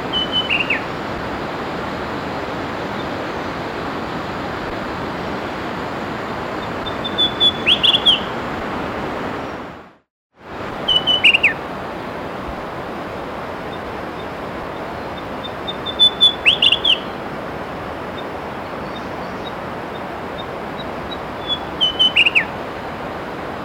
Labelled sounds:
Grey-bellied Tesia (Tesia cyaniventer)
- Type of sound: song